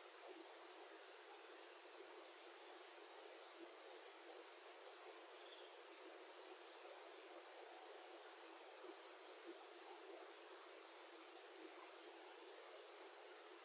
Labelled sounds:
Long-tailed Tit (Aegithalos caudatus)
- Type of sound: call